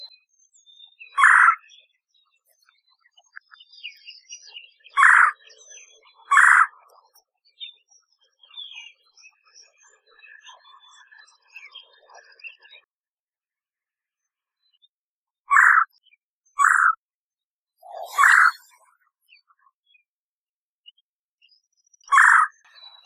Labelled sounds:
Red-bellied Woodpecker (Melanerpes carolinus)
- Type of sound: call
- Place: 1, Charlotte (near Charlotte), Mecklenburg, North Carolina, United States
- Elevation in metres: 190
- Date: 2013-04-22 09:30